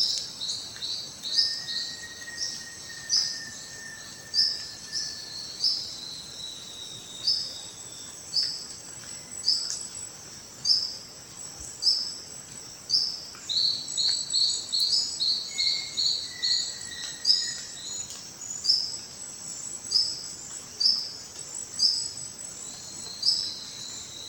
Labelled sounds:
Black-capped Pygmy Tyrant (Myiornis atricapillus)
- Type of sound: song